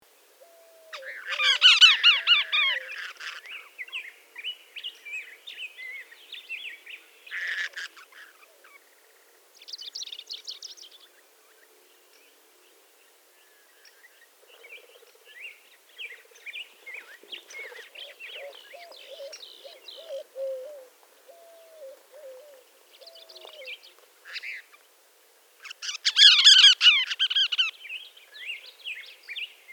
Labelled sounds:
Cassin's Kingbird (Tyrannus vociferans)
- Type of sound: call
- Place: Guadalupe Mountains National Park, Culberson Co., Texas, United States
- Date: 2009-05-10 10:30
- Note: calls during an agressive encounter between two birds